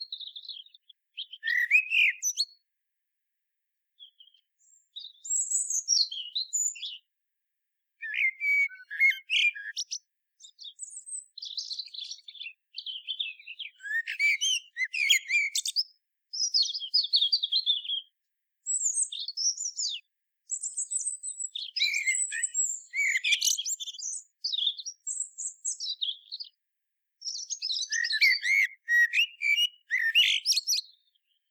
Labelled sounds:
Common Blackbird (Turdus merula)
- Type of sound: song